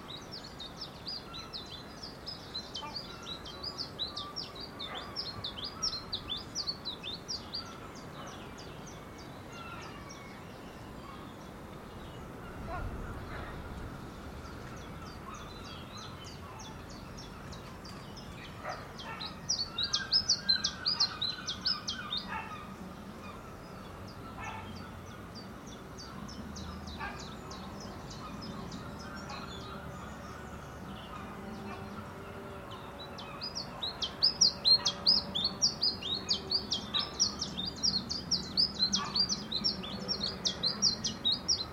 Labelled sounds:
Common Chiffchaff (Phylloscopus collybita)
- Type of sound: song